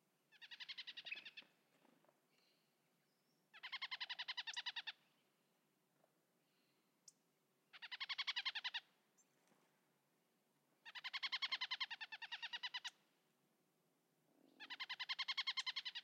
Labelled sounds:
Black-bellied Antwren (Formicivora melanogaster)
- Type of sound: song